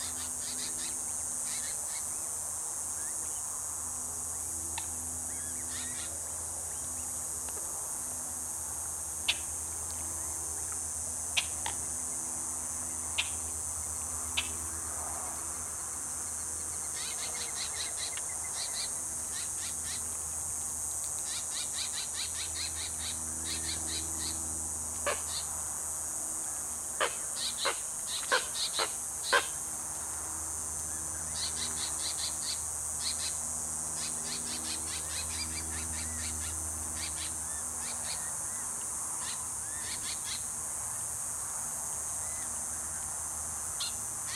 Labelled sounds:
Great-tailed Grackle (Quiscalus mexicanus)
- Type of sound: call